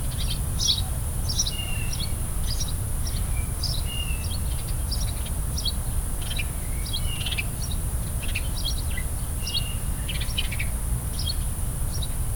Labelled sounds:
House Sparrow (Passer domesticus)
- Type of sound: song